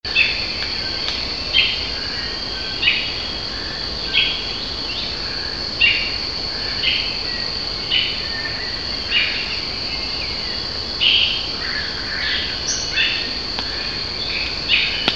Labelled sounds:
Yellow-streaked Greenbul (Phyllastrephus flavostriatus)
- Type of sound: call
- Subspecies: uzungwensis
- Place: Nyumbanitu, Udzungwa Mts, Iringa Region, Tanzania
- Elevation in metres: 1720
- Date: 1992-03-24 06:57